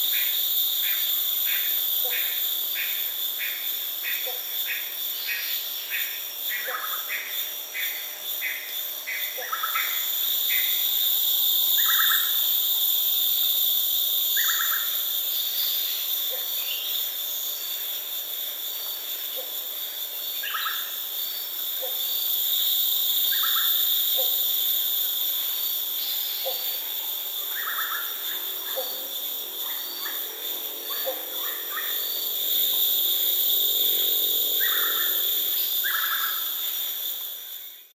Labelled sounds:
Great Slaty Woodpecker (Mulleripicus pulverulentus)
- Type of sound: call